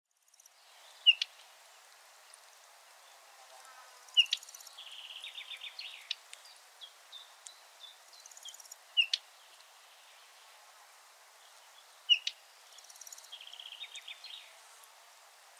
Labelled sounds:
Whinchat (Saxicola rubetra)
- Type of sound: alarm call
- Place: Lümanda vald, Saaremaa, Estonia
- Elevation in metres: 0
- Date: 2017-06-23 16:31